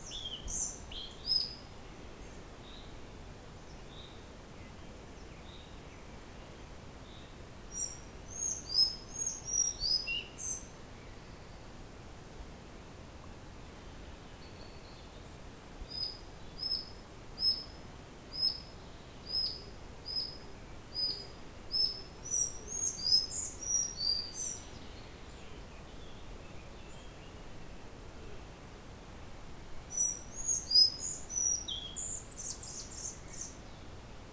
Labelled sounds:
Collared Flycatcher (Ficedula albicollis)
- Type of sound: song